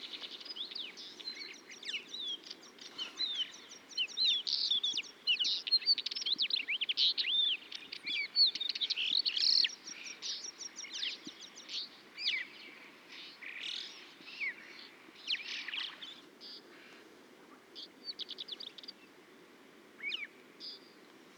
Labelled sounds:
Northern Wheatear (Oenanthe oenanthe)
- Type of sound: call, song
- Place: Le Reposoir, Haute-Savoie, Auvergne-Rhône-Alpes, France
- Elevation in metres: 2100
- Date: 2020-06-08 7:00